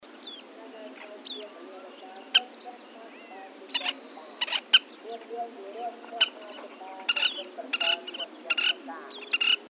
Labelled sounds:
Red-throated Pipit (Anthus cervinus)
- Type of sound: call, flight call
- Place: Ang Trapeang Thmaw, Cambodia
- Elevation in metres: 20
- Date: 2013-03-14 07:00